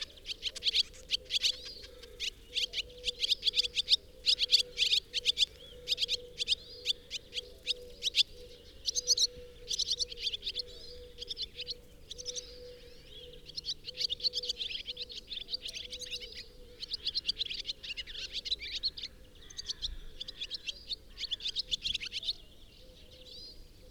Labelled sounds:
Barn Swallow (Hirundo rustica)